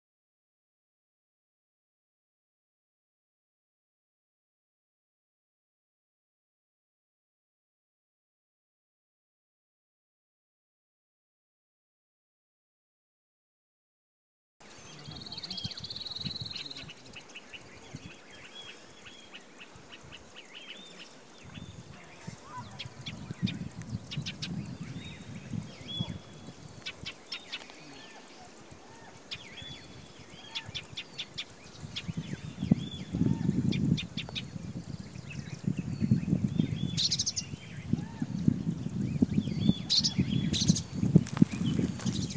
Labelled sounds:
Shining Sunbird (Cinnyris habessinicus)
- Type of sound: call
- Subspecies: hellmayri
- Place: Wadi Darbat, Dhofar, Oman
- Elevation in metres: 280
- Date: 2022-03-10 17:00